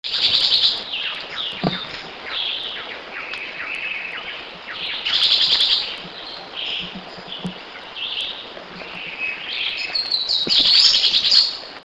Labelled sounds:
Chestnut-bellied Euphonia (Euphonia pectoralis)
- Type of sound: song
- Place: Sitio Roda D'água, São Paulo, SP, Brazil
- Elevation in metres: 780
- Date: 2008-10-29 09:30
- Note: in response playback